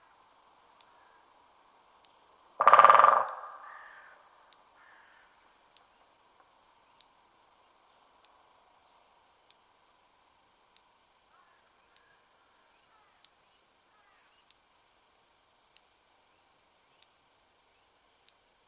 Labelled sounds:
Great Spotted Woodpecker (Dendrocopos major)